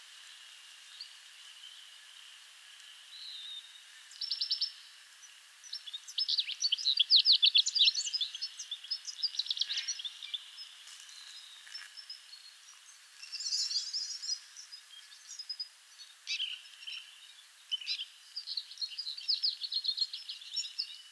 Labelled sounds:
Lawrence's Goldfinch (Spinus lawrencei)